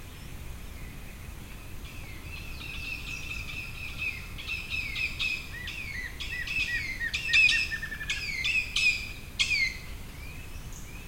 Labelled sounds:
Blue-bellied Parrot (Triclaria malachitacea)
- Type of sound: song
- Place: Parque do Zizo, Sao Paulo State, Brazil
- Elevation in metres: 700
- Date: 2005-11-29 7:20
- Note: montane rainforest